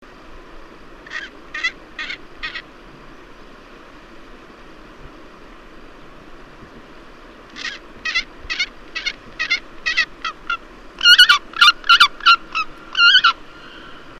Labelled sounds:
Pallas's Fish Eagle (Haliaeetus leucoryphus)
- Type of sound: call
- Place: Corbett NP, Uttaranchal, India
- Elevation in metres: 500
- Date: 2007-01-04 16:40
- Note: bird sitting on river bank